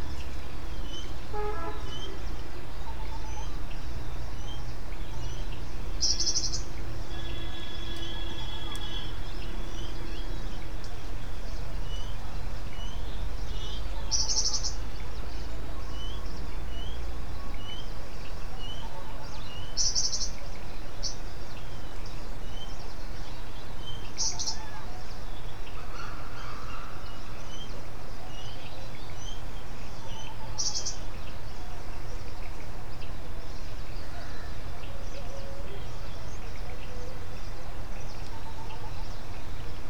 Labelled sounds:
White-bellied Blue Robin (Sholicola albiventris)
- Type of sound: song